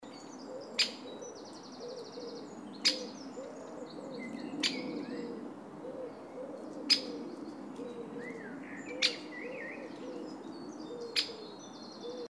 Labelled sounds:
Great Spotted Woodpecker (Dendrocopos major)
- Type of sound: call
- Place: London Borough of Barnet (near London), Greater London, England, United Kingdom
- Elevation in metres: 80
- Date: 2015-05-18 06:00